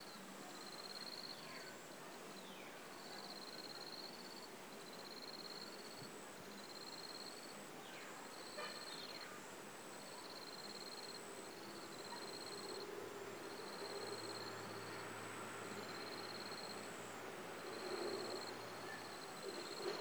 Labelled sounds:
Loxoblemmus parabolicus
- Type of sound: calling song
- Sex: male
- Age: adult
- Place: North Sumatra, Pematang Siantar, Indonesia
- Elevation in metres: 400
- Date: 1993-03-05
- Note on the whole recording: Filename: 0602.wav; light: sunshine; tape: Sony UX-Pro90; tape no.: SO1/93:288-310; filter: microphone filter below 100 Hz